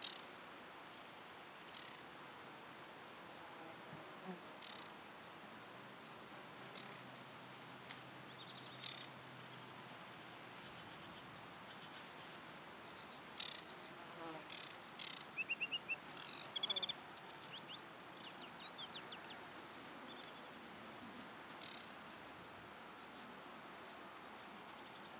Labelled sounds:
Aquatic Warbler (Acrocephalus paludicola)
- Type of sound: song